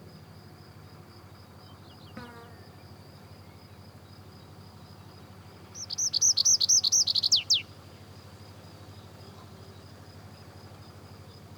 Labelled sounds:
Tree Pipit (Anthus trivialis)
- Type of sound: song